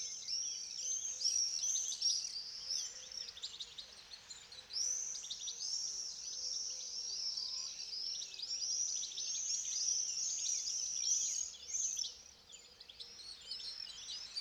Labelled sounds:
Common Swift (Apus apus)
- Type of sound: flight call